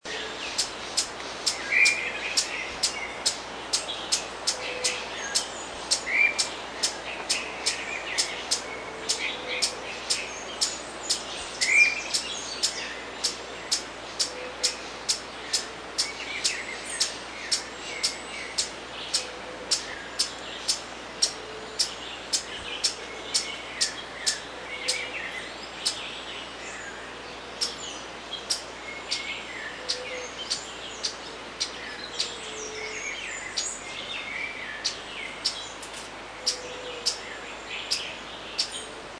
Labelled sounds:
Long-tailed Woodnymph (Thalurania watertonii)
- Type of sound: call
- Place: Reserva Biológica de Saltinho, Tamandaré, Pernambuco, Brazil
- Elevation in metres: 80
- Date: 2009-03-16